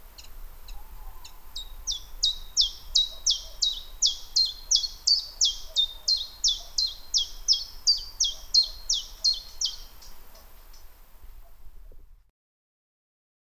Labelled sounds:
Common Chiffchaff (Phylloscopus collybita)
- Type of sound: song